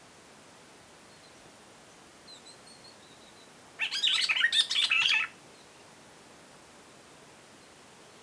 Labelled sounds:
Reunion Bulbul (Hypsipetes borbonicus)
- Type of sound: song
- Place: Saint-Denis, Saint Denis, France
- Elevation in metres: 1200
- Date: 2014-11-18 09:00